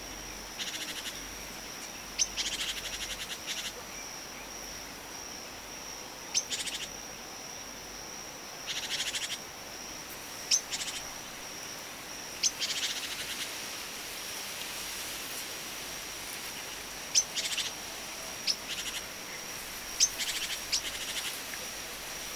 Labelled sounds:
Great Tit (Parus major)
- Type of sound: song